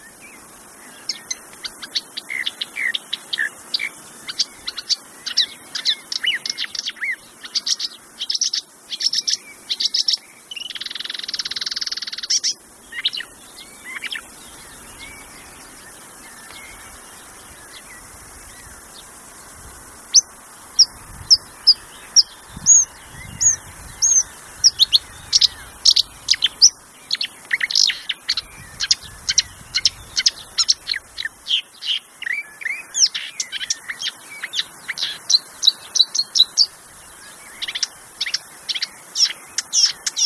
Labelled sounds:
Marsh Warbler (Acrocephalus palustris)
- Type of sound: song